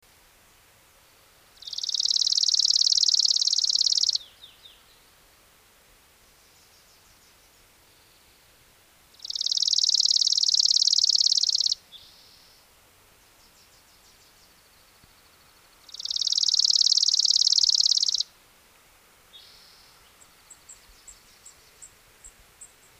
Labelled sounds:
Chipping Sparrow (Spizella passerina)
- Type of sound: song
- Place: Mt Tolmie, Victoria, Vancouver Island, British Columbia, Canada
- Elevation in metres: 100
- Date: 2019-05-25 07:15